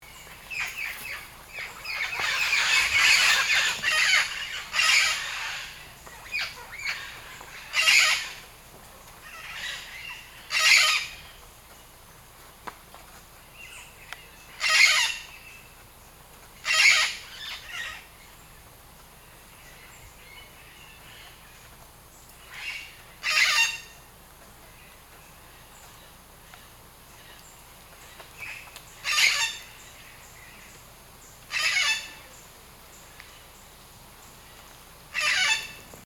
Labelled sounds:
Yellow-billed Amazon (Amazona collaria)
- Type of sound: call
- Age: adult
- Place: Ecclesdown Rd, Jamaica
- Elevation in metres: 300
- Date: 2023-02-10 11:00
- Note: About 15m away in canopy of rainforest